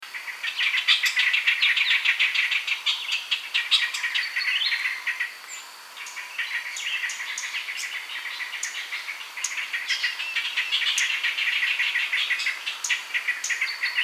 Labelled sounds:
Ochraceous Bulbul (Alophoixus ochraceus)
- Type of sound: song
- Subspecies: sordidus
- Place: Bukit Fraser, border of Pahang and Selangor, Malaysia
- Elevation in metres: 1200
- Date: 2016-08-30 11:23